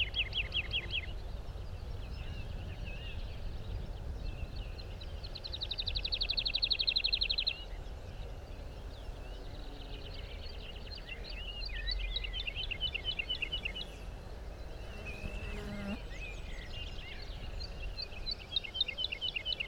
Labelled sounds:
Woodlark (Lullula arborea)
- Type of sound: song